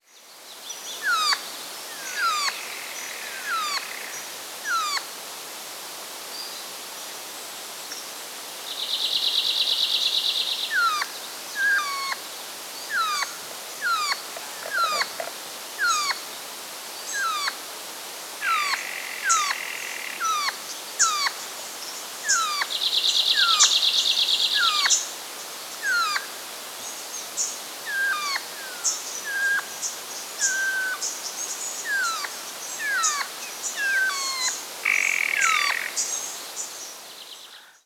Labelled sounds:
Spotted Nutcracker (Nucifraga caryocatactes)
- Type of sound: call
- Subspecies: macrorhynchos
- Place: 伊克萨玛(Yikesama), China
- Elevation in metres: 600
- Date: 2023-07-24 06:31
- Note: one of three birds landing on top of larch tree and making a call I've never heard before in Beijing